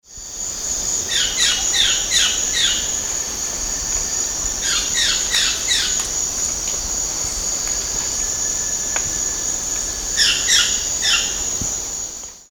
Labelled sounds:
Olive Tanager (Chlorothraupis frenata)
- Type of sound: call
- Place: Amazonia Lodge, Madre de Dios, Peru
- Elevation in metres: 600
- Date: 2011-10-07 8:56
- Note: After playback. Understory of foothill forest. Same bird as next cut